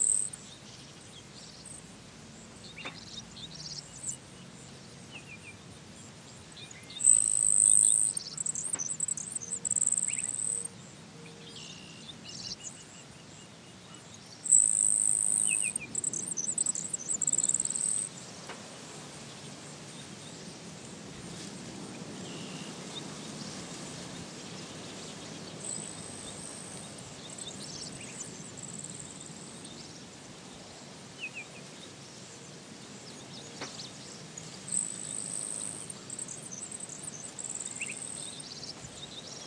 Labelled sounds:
Grasshopper Sparrow (Ammodramus savannarum)
- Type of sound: song